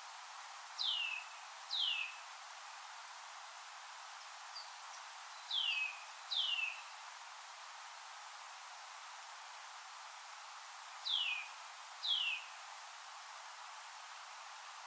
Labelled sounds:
Eurasian Nuthatch (Sitta europaea)
- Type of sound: song